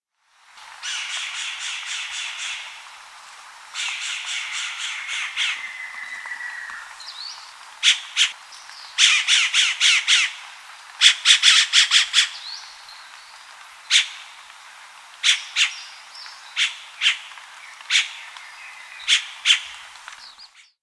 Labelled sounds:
Yellow-rumped Cacique (Cacicus cela)
- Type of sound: call
- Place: Pantiacolla Lodge, Madre de Dios, Peru
- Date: 2009-07-27 07:00
- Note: ID certainty 100%. (Archiv. tape 545 side A track 26 seq. A)